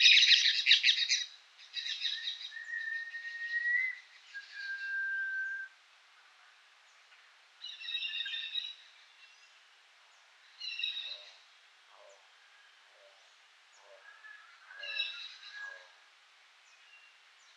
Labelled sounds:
Western Striolated Puffbird (Nystalus obamai)
- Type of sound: call